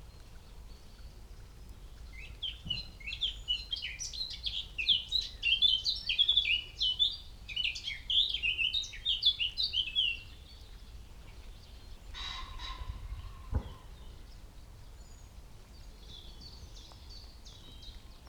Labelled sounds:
Eurasian Blackcap (Sylvia atricapilla)
- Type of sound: song